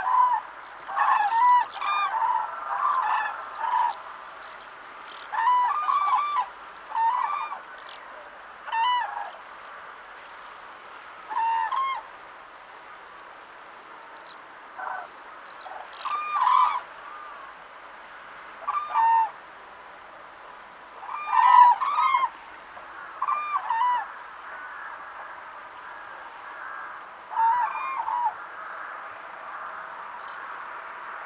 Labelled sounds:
Black-necked Crane (Grus nigricollis)
- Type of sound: flight call